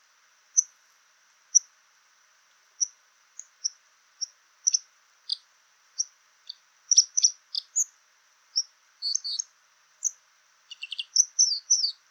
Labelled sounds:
White-throated Dipper (Cinclus cinclus)
- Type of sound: song
- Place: Menétrux-en-Joux, Jura, Bourgogne-Franche-Comté, France
- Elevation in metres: 650
- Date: 2022-01-29 17:00